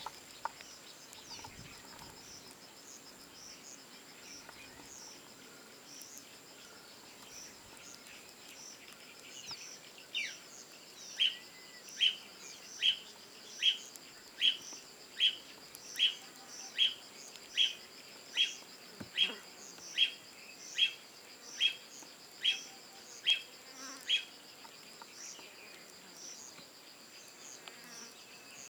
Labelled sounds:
Lesser Honeyguide (Indicator minor)
- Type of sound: song